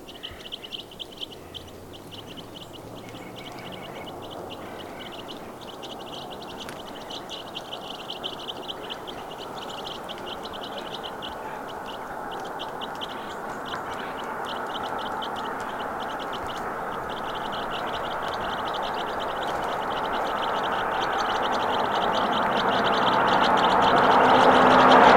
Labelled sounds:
Red Crossbill (Loxia curvirostra)
- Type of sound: flight call